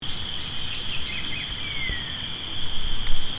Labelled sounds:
Black-winged Saltator (Saltator atripennis)
- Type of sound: song
- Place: Andes, Heliconia, Antioquia, Colombia
- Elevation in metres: 1900
- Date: 2017-07-02 07:30
- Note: Same group as XC494312, fourth cut